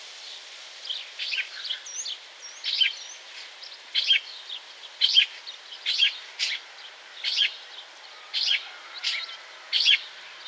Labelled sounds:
Lesser Grey Shrike (Lanius minor)
- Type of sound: call, song
- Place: Poussan, Hérault, Occitanie, France
- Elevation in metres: 50
- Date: 2018-05-21 15:00